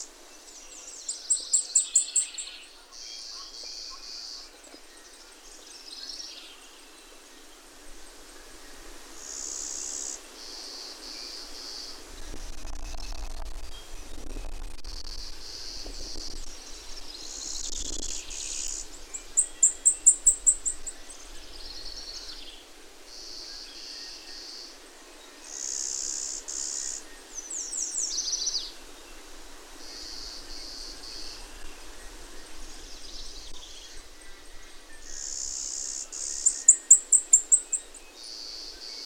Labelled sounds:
Blackpoll Warbler (Setophaga striata)
- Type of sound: song